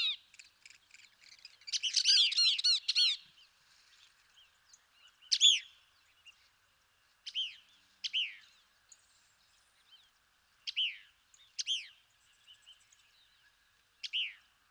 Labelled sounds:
Cassin's Kingbird (Tyrannus vociferans)
- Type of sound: call